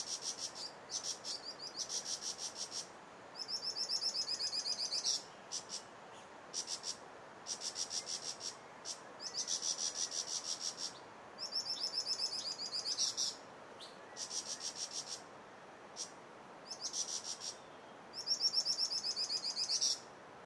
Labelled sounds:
Grey-cheeked Fulvetta (Alcippe morrisonia)
- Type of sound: call